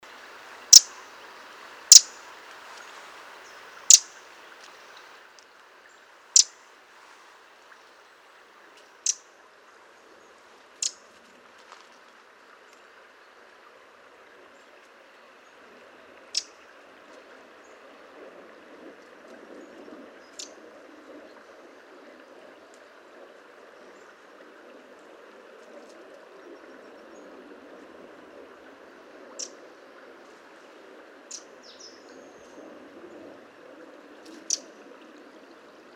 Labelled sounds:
Eurasian Wren (Troglodytes troglodytes)
- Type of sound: call
- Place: El Baix Llobregat (near Abrera), Barcelona, Catalunya, Spain
- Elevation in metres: 90
- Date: 2017-12-30 08:30